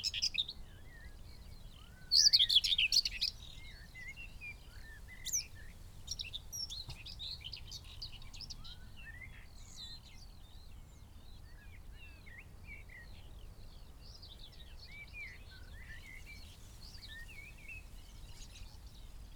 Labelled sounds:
Common Whitethroat (Curruca communis)
- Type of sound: song